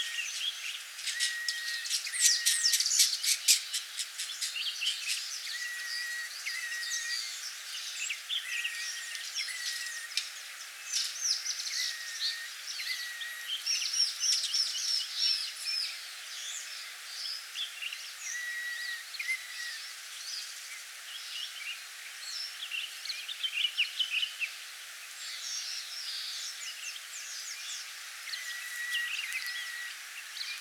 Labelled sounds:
Northern Fiscal (Lanius humeralis)
- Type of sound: song